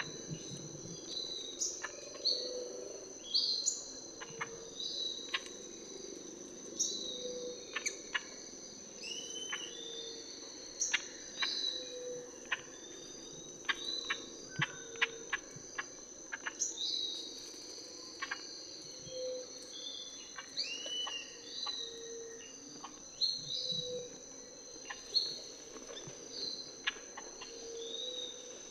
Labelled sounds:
Velvet-fronted Grackle (Lampropsar tanagrinus)